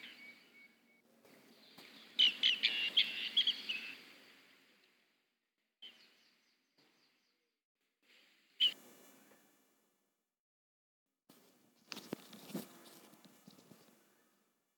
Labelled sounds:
Asian Green Bee-eater (Merops orientalis)
- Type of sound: song